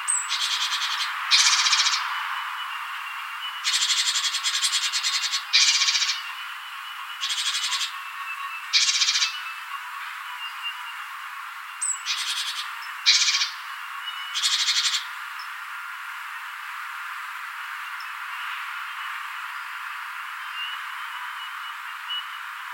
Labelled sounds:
Great Tit (Parus major)
- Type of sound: alarm call